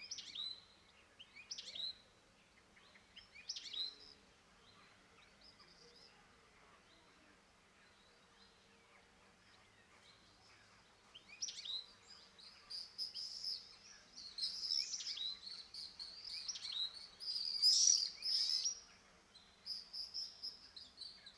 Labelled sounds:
Common Swift (Apus apus)
- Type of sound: flight call